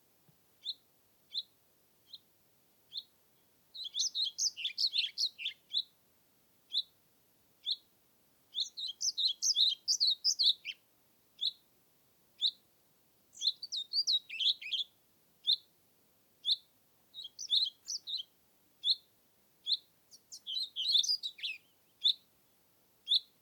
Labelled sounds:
European Pied Flycatcher (Ficedula hypoleuca)
- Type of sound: song